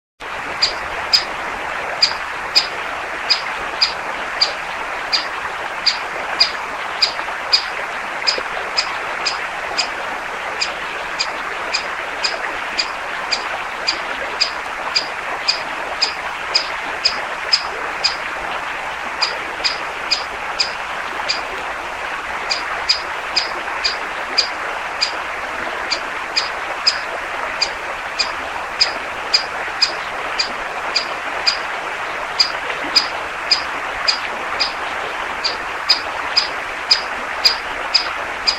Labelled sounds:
Great Spotted Woodpecker (Dendrocopos major)
- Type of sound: call
- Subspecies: pinetorum
- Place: Zlatinata, Strelcha, Pazardzhik Province, Bulgaria
- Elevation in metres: 480
- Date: 2015-08-24 19:32